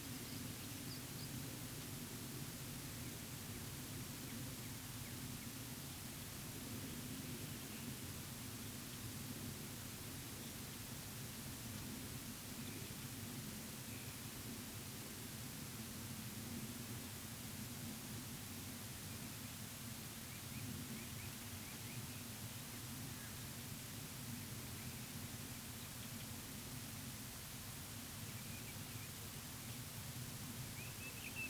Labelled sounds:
Mistle Thrush (Turdus viscivorus)
- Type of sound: song